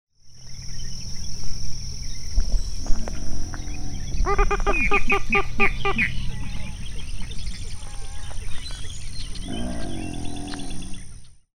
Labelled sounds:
Purple Gallinule (Porphyrio martinica)
- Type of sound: call
- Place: Pintail Loop, Cameron Prairie NWR, Cameron Parish, LA, United States
- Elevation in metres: 0
- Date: 2017-04-13 08:30
- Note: Natural duet series from an unseen pair in freshwater marsh